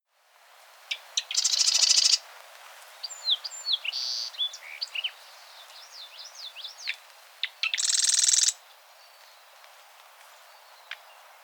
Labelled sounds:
Marsh Wren (Cistothorus palustris)
- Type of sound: song
- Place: 4.7km NW of Vandalia, Valley County, Montana, United States
- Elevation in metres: 650
- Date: 2015-06-24
- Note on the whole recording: Field Number: MT2015 JRS 36a; same individual as XC500666; roadside cattail marsh